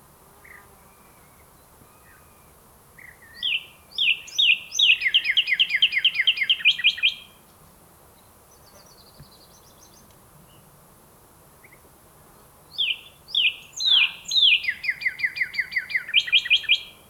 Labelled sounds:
Northern Cardinal (Cardinalis cardinalis)
- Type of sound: song